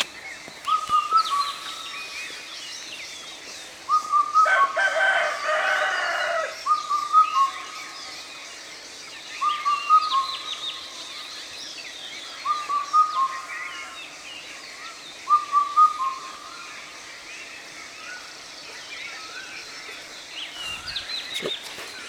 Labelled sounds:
Indian Cuckoo (Cuculus micropterus)
- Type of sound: song
- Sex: male
- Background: Asian Koel (Eudynamys scolopaceus)
- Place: Ningthoukhong(near Project canak), Manipur, India
- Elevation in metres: 800
- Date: 2024-04-12 05:30